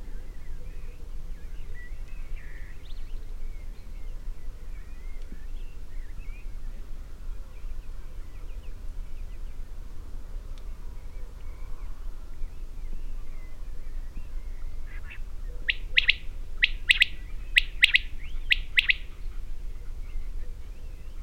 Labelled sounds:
Common Quail (Coturnix coturnix)
- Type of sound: call